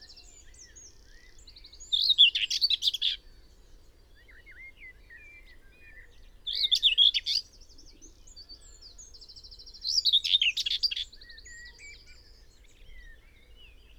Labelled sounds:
Common Whitethroat (Curruca communis)
- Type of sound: song